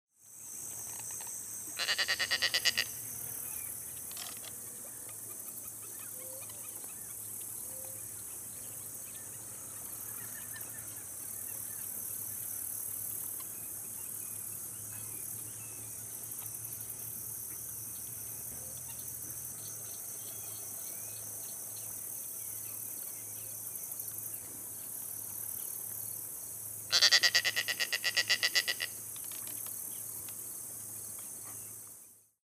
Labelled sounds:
Snail Kite (Rostrhamus sociabilis)
- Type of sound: call
- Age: juvenile
- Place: T. M. Goodwin Waterfowl Management Area, Brevard County, Florida, United States
- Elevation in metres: 10
- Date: 2015-07-29 07:19
- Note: -see photo of this bird before and during flight to tree. -both times kite called in reaction to Loggerhead Shrike diving towards the Snail Kite's head, the first time just after the kite landed on tree near shrike. -on tree over looking marsh